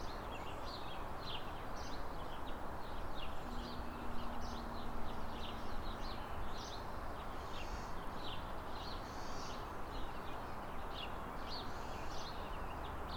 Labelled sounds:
Pine Siskin (Spinus pinus)
- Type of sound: song